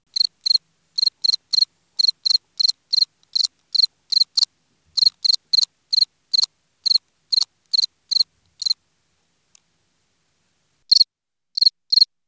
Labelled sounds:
Two-spotted Cricket (Gryllus bimaculatus)
- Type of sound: calling song
- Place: from pet shop, Netherlands
- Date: 1993-02-05